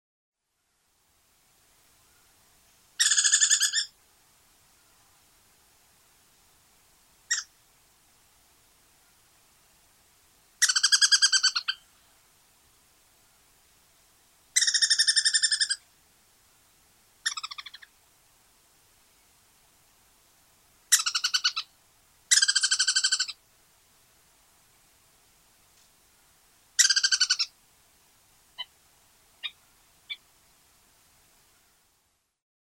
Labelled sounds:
Sepia-capped Flycatcher (Leptopogon amaurocephalus)
- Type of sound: call, call (or song?)
- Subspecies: amaurocephalus
- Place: Serrania de Acambuco, Tartagal, Salta, Argentina
- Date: 2005-03-29